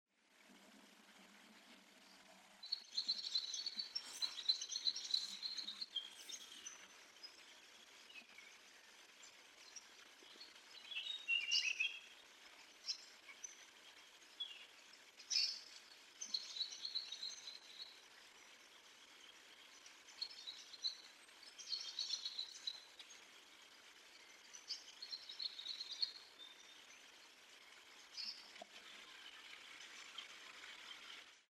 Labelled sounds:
African Paradise Flycatcher (Terpsiphone viridis)
- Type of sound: call
- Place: Tanzania Mazumbai Forest Reserve, Tanga, Tanzania
- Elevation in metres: 1600
- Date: 2011-11-08 06:33